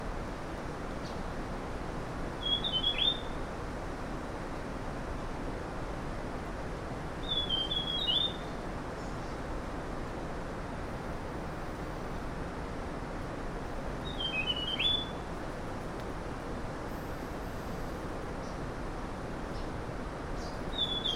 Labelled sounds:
Dusky Fulvetta (Schoeniparus brunneus)
- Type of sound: song
- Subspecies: brunnea
- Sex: male
- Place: Taiwan, Hualien County, Taiwan Province
- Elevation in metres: 400
- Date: 2011-06-01 06:36